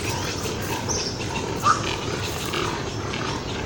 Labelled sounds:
Black-crowned Night Heron (Nycticorax nycticorax)
- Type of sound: song
- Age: adult
- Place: Costa del Este, near Panama City, Panama
- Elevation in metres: 0
- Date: 2020-06-11 07:05